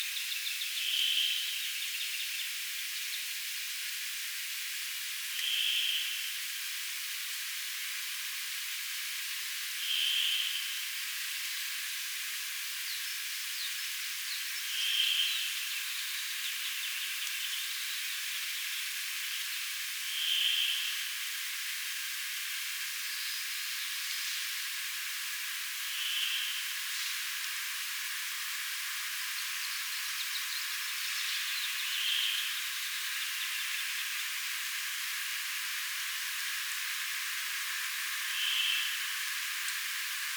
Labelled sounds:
Brambling (Fringilla montifringilla)
- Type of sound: call
- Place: Baikal Ringing Station, Tankhoy, Irkutsk, Russian Federation
- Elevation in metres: 440
- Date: 2018-06-08 11:05